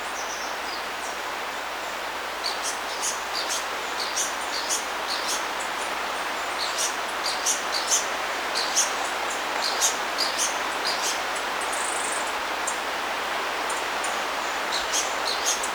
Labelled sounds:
Crested Ant Tanager (Habia cristata)
- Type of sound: call
- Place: Cañón del río Barbas, Filandia, Quindío, Colombia
- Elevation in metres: 1800
- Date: 2007-12-28 06:25
- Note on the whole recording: Two birds in mixed flock Habitat: Secondary humid forest near to stream Weather: Some rains last night Code: OHM018A_0939 Habia cristata Equipment: Marantz PMD 222 with Sennheiser ME 66, TDK 60 SA-II